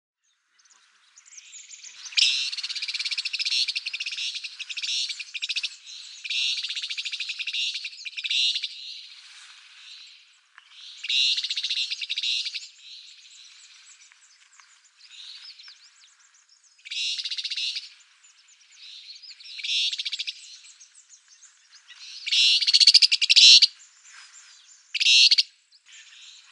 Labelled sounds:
Black-faced Laughingthrush (Trochalopteron affine)
- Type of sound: call
- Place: Sela pass area, Arrunachal Pradesh, India
- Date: 2018-04-04 06:00